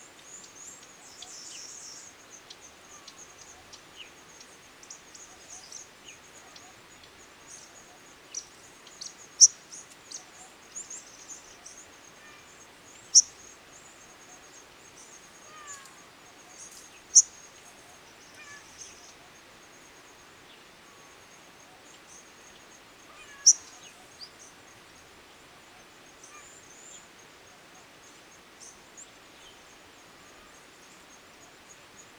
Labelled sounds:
Black-winged Red Bishop (Euplectes hordeaceus)